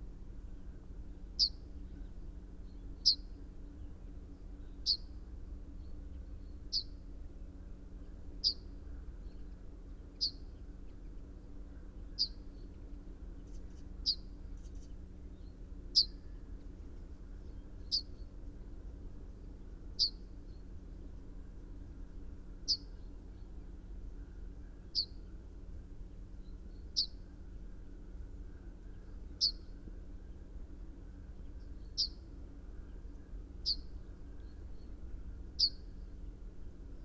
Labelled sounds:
Yellowhammer (Emberiza citrinella)
- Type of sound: call